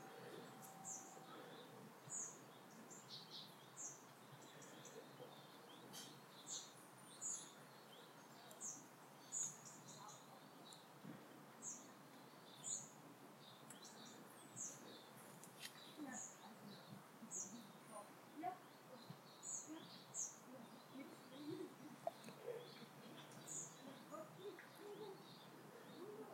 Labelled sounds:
Spotted Flycatcher (Muscicapa striata)
- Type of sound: call